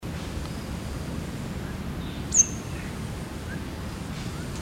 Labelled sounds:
Crimson-rumped Myzomela (Myzomela eichhorni)
- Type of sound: call
- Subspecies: eichhorni
- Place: 2 km N Gizo, Ghizo, Western Province, Solomon Islands
- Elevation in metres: 43
- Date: 2006-12-18 12:45
- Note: Tape ref. A 170